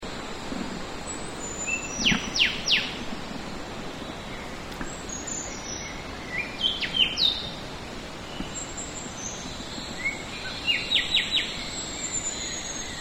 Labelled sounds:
Bornean Whistler (Pachycephala hypoxantha)
- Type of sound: song
- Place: Mount Kinabalu, Bukit Ular trail, Sabah, Borneo, Malaysia
- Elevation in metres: 1900
- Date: 2016-01-27 06:30
- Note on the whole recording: Early morning in the B-K trial, bird not seen